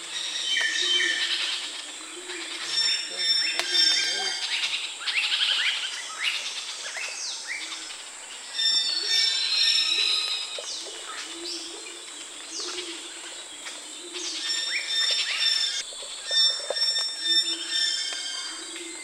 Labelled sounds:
Hooded Monarch (Symposiachrus manadensis)
- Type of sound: call